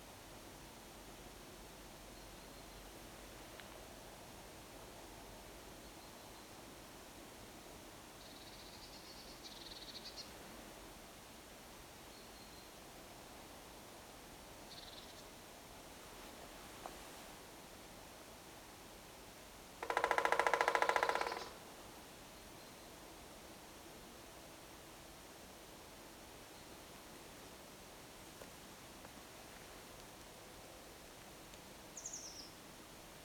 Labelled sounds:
Eurasian Three-toed Woodpecker (Picoides tridactylus)
- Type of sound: drumming